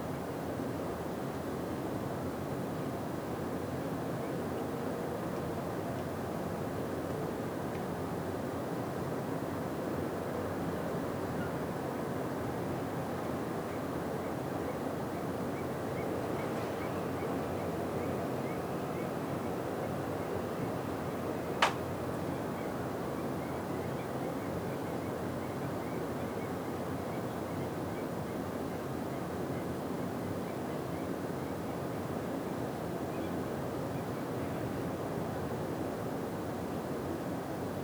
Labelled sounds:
Black-winged Stilt (Himantopus himantopus)
- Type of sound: nocturnal flight call
- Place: Saint-Ouen, commune française de la Seine-Saint-Denis, France
- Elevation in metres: 40
- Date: 2023-06-12 01:30